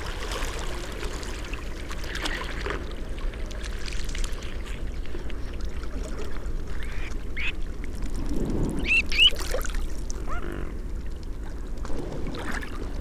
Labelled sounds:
Dunlin (Calidris alpina)
- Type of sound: call